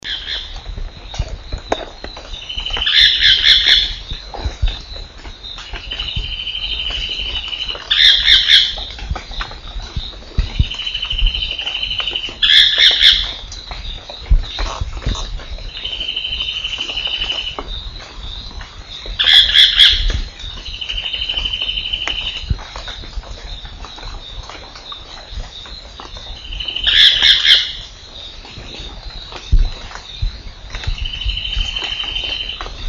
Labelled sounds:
Pernambuco Foliage-gleaner (Automolus lammi)
- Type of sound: call
- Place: RPPN Gargau, Paraiba, Brazil
- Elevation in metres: 50
- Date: 2005-05-13 08:30
- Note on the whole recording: reaction to playback